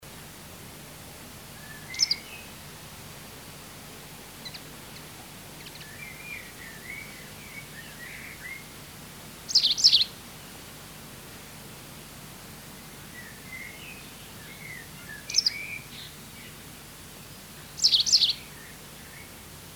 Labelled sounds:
White Wagtail (Motacilla alba)
- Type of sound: song
- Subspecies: alba
- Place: Stenbjergvej, Asnæs, Denmark
- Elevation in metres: 70
- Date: 2018-06-15 08:30
- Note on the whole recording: Singing from TV aerial